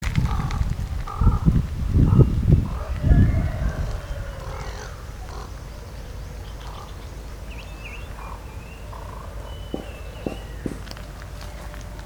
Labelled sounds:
Chinese Pond Heron (Ardeola bacchus)
- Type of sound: flight call
- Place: Natural Heritage Area Trang, Diên Khánh, Khánh Hòa, Vietnam
- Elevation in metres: 10
- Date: 2016-01-09 09:00